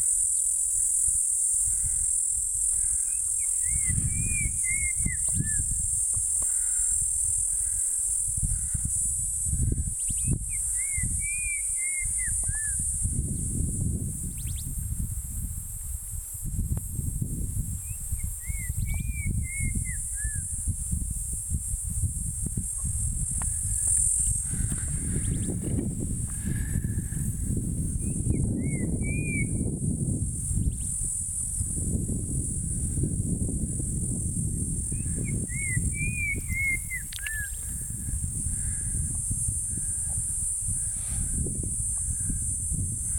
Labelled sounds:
Black-crowned Tchagra (Tchagra senegalus)
- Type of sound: call